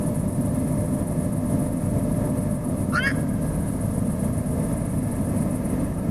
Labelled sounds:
Black-crowned Night Heron (Nycticorax nycticorax)
- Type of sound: nocturnal flight call
- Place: Rochefort, Namur, Wallonie, Belgium
- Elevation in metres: 240
- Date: 2021-08-13 01:50